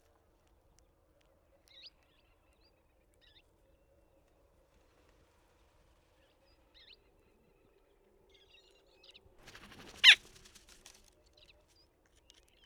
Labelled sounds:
Stresemann's Bushcrow (Zavattariornis stresemanni)
- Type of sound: call